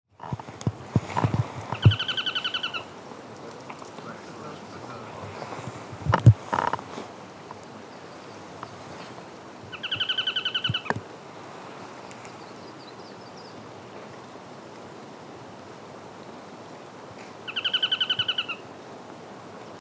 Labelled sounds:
Diademed Tapaculo (Scytalopus schulenbergi)
- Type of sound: scold
- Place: Cusco: wet side of Abra Málaga, Peru
- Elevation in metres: 3600
- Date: 2010-07-01